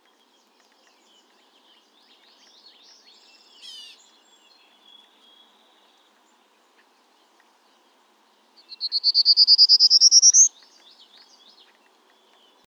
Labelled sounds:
Prairie Warbler (Setophaga discolor)
- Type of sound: song